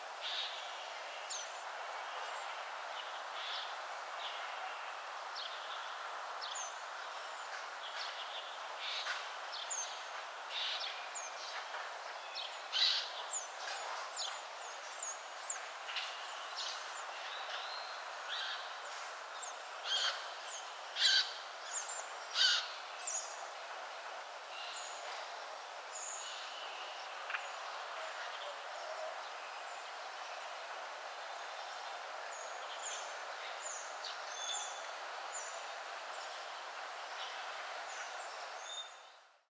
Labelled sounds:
Eurasian Hoopoe (Upupa epops)